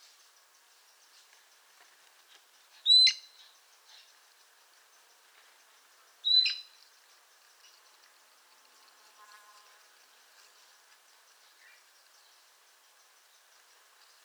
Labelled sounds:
Northern Beardless Tyrannulet (Camptostoma imberbe)
- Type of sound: call